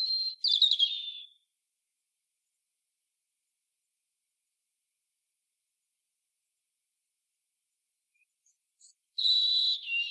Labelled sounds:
European Robin (Erithacus rubecula)
- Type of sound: song